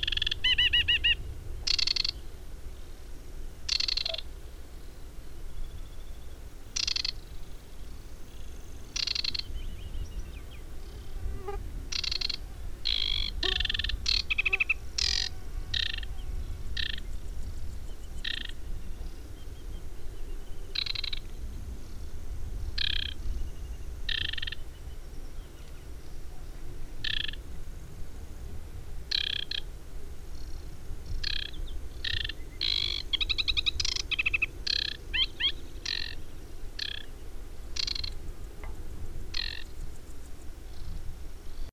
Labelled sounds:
Aquatic Warbler (Acrocephalus paludicola)
- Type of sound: song